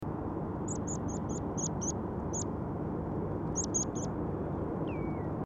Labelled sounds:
Meadow Pipit (Anthus pratensis)
- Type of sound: call
- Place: Thurrock (near Grays), Essex, England, United Kingdom
- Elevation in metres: 0
- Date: 2017-12-12 15:00